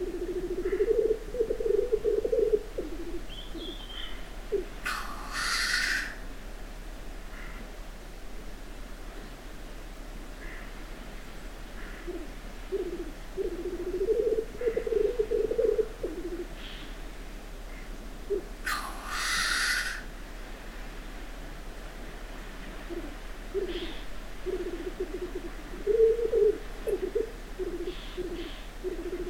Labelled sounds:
Black Grouse (Lyrurus tetrix)